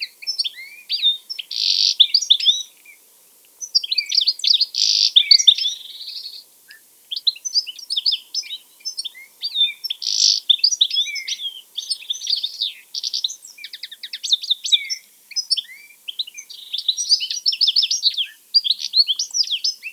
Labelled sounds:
European Goldfinch (Carduelis carduelis)
- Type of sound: song